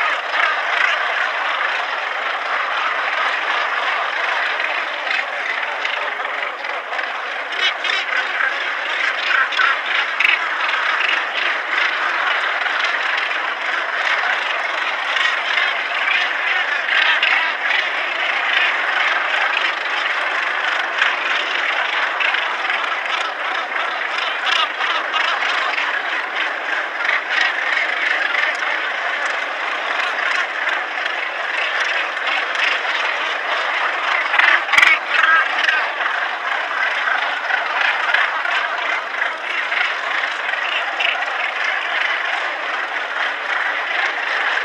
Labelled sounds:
Northern Gannet (Morus bassanus)
- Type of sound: call